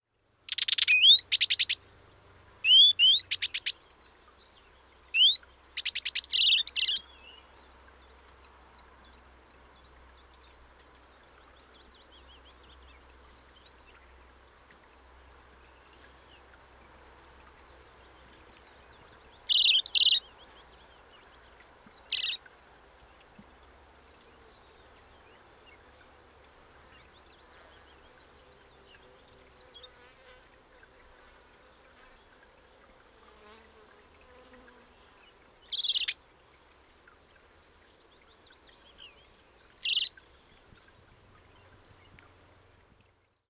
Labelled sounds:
Sedge Warbler (Acrocephalus schoenobaenus)
- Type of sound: song
- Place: Holm, Bindal, Nordland, Norway
- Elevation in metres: 20
- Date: 2021-06-05 12:15